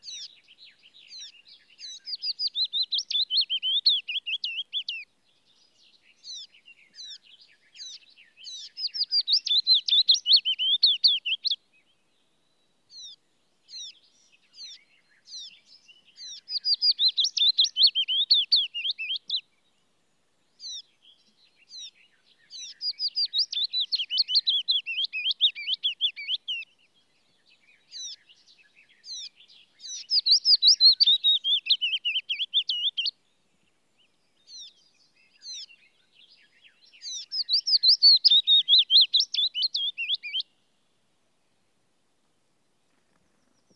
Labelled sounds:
Willow Warbler (Phylloscopus trochilus)
- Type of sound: song
- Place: Ärtsjöarna, Falun, Dalarna, Sweden
- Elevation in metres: 180
- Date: 2014-06-12 03:59